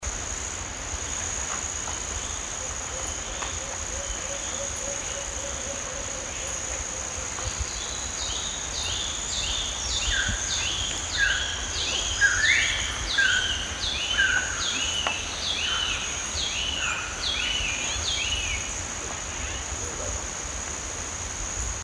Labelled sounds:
Makira Cicadabird (Edolisoma salomonis)
- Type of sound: song
- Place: lower Baranaigasi Ridge, Makira, Solomon Islands
- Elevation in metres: 350
- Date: 2006-12-08 09:30
- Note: Not seen. Tape ref. A 233-235